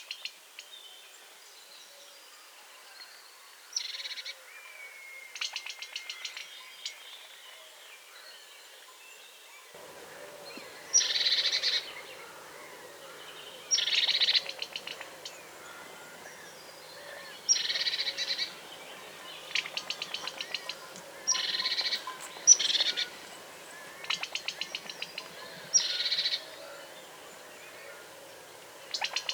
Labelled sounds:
California Quail (Callipepla californica)
- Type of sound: call